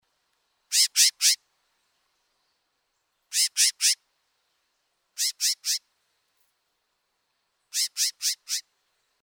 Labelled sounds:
Red-throated Ant Tanager (Habia fuscicauda)
- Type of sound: alarm call
- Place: La Virgen, Sarapiqui, Heredia Province, Costa Rica
- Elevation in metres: 180
- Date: 2014-05-24 09:00
- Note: Ave capturada en red